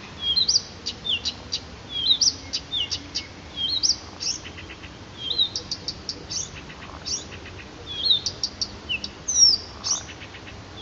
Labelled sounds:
Blyth's Reed Warbler (Acrocephalus dumetorum)
- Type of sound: song